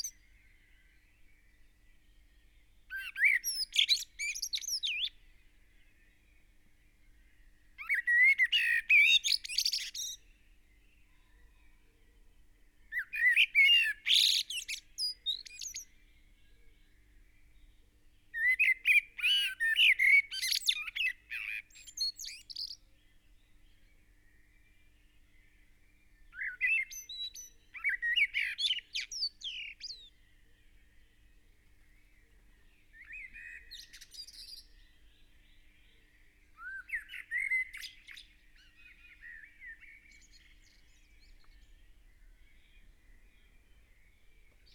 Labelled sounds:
Common Blackbird (Turdus merula)
- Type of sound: song